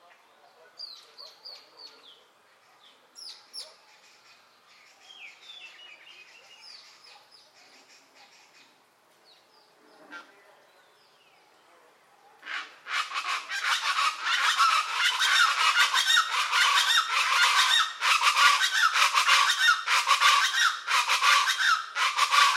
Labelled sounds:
Plain Chachalaca (Ortalis vetula)
- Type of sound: song